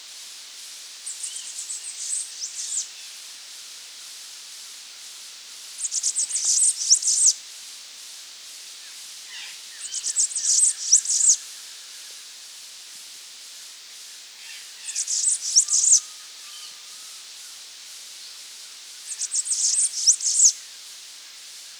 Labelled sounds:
Bananaquit (Coereba flaveola)
- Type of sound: song
- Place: Rio Araguaia, Santana do Araguaia, Pará, Brazil
- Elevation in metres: 170
- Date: 1999-09-17 8:40
- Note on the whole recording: DCB 274-7